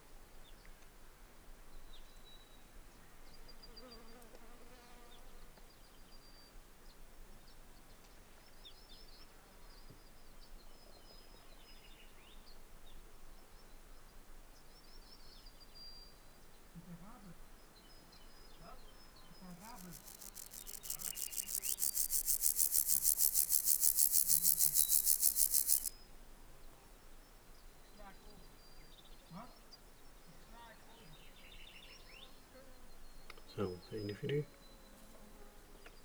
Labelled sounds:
Heath Grasshopper (Chorthippus vagans)
- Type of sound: calling song
- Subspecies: dissimilis
- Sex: male
- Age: adult
- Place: Rhodos, Mt. Ataviros, near summit, 2007-06-04 loc3, Greece
- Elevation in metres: 950
- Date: 2007-06-04 14:22